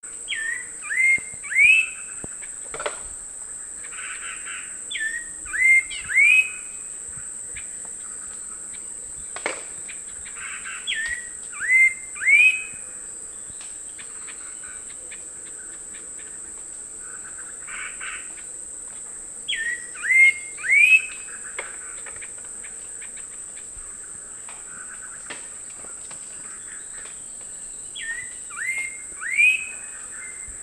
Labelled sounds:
Tanzanian Illadopsis (Illadopsis distans)
- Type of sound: call, song
- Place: Jozani Forest NP, Kusini, Unguja South Region, Tanzania
- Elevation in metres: 20
- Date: 2021-01-08 07:06